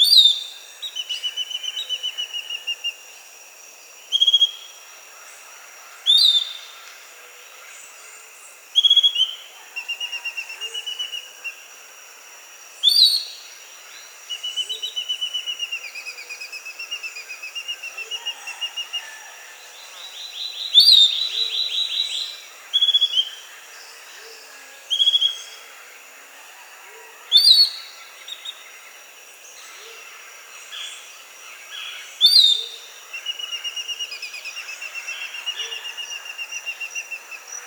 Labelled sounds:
Piratic Flycatcher (Legatus leucophaius)